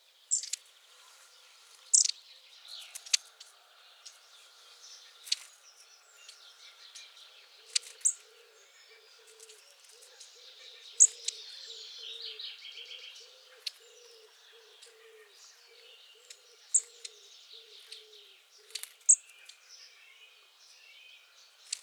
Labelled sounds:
Long-tailed Tit (Aegithalos caudatus)